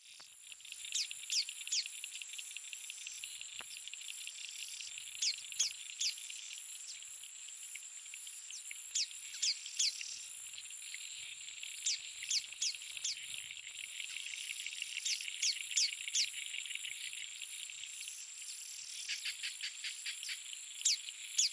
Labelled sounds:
Winding Cisticola (Cisticola marginatus)
- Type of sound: call, song
- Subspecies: amphilectus
- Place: Plaine du Sô, Abomey-Calavi, Benin
- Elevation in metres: 0
- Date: 2014-11-30 09:00
- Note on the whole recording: Possibly alarm call - several birds here (one singing in background). Not sure what species is calling at 0:19 - suggestions welcome